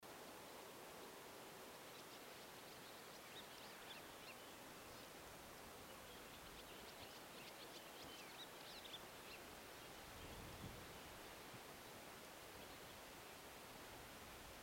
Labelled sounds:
Barn Swallow (Hirundo rustica)
- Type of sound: flight call, song
- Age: adult
- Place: Hâble Ault (near Cayeux-sur-Mer), Somme, Hauts-de-France, France
- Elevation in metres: 0
- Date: 2020-07-13 11:30